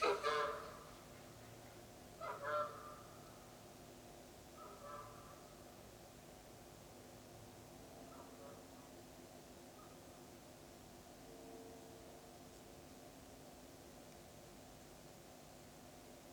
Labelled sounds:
Canada Goose (Branta canadensis)